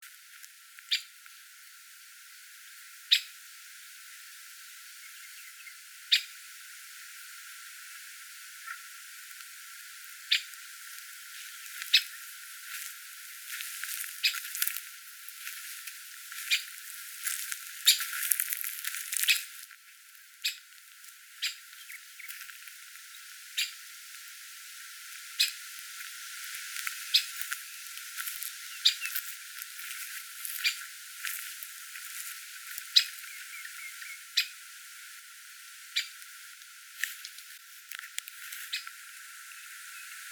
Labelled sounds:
White-winged Woodpecker (Dendrocopos leucopterus)
- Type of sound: call
- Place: Shieli District, Kyzylorda Province, Kazakhstan
- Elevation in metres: 140
- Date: 2014-05-15 18:30